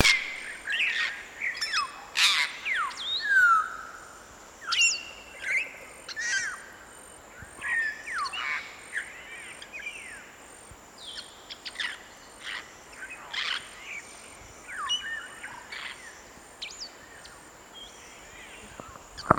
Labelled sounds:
Grey Parrot (Psittacus erithacus)
- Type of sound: flight call
- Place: Santo Antonio, Principe, Sao Tome
- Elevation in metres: 110
- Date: 2016-07-25 16:49